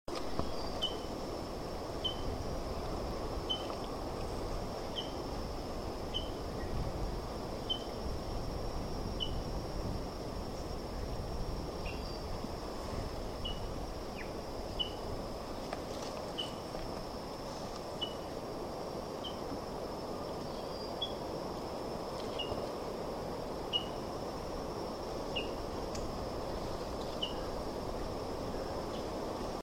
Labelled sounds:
Streaked Fantail (Rhipidura verreauxi)
- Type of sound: call
- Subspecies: rufilateralis
- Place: Des Voeux Peak Track, Fiji
- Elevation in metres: 750
- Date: 2015-09-16 08:30
- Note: These various taxa all seem pretty distinct to me, this one has marked reddish flanks